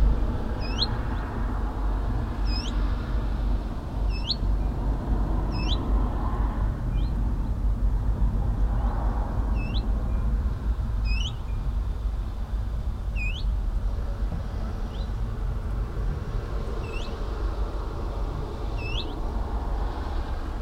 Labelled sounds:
Willow Warbler (Phylloscopus trochilus)
- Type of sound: call